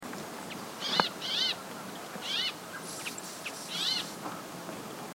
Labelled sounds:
Brambling (Fringilla montifringilla)
- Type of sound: call
- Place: duin bij kazerne, Vlieland, Netherlands
- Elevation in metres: 10
- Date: 2012-10-19 14:00